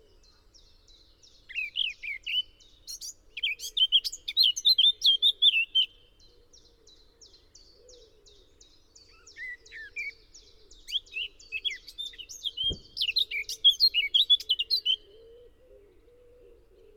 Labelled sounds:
Eurasian Blackcap (Sylvia atricapilla)
- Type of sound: song